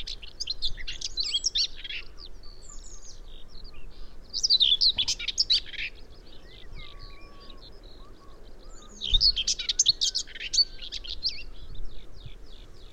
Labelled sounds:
Common Whitethroat (Curruca communis)